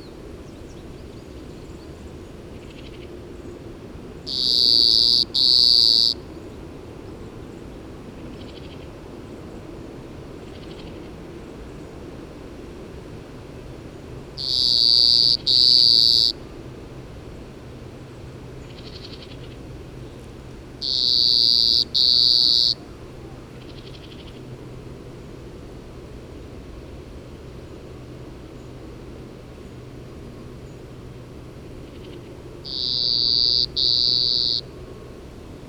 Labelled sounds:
Clay-colored Sparrow (Spizella pallida)
- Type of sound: song